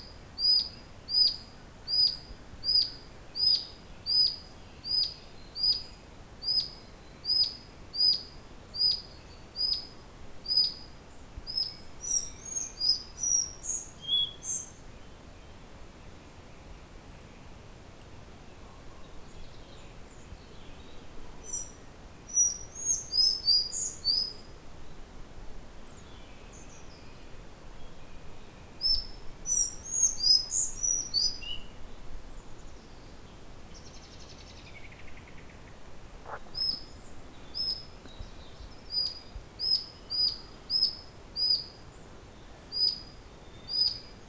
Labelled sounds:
Collared Flycatcher (Ficedula albicollis)
- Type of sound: song